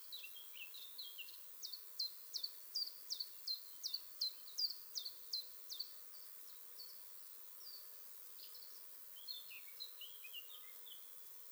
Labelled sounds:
Common Chiffchaff (Phylloscopus collybita)